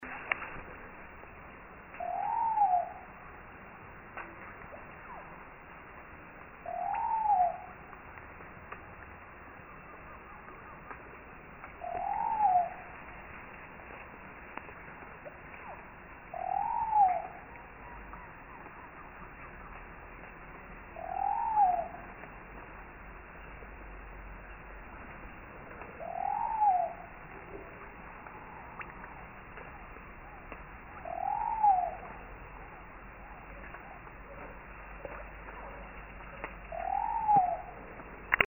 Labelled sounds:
Ruddy Pigeon (Patagioenas subvinacea)
- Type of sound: call
- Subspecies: ogilviegranti
- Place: Finca Las Delicias - Valparaíso, Caquetá, Colombia
- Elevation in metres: 240
- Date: 2021-04-02 10:00
- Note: Perchado sobre árbol a borde de bosque secundario , día gris , ave vocaliza con frecuencia por mas o menos 10 minutos